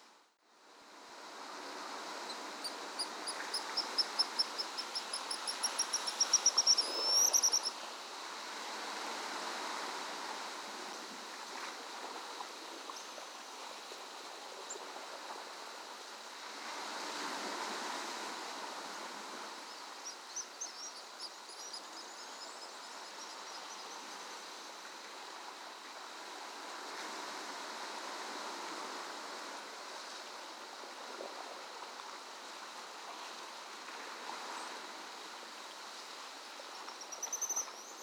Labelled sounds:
Pigeon Guillemot (Cepphus columba)